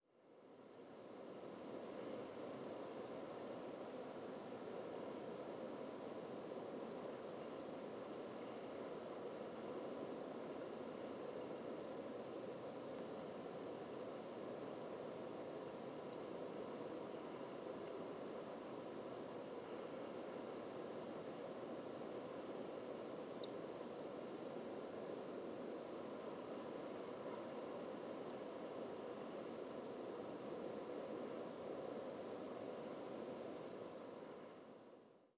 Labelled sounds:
Common Sandpiper (Actitis hypoleucos)
- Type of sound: nocturnal flight call
- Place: Landsort, Nynäshamn Municipality, Stockholms län, Sweden
- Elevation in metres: 10
- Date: 2023-07-22 01:30
- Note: Single note flight call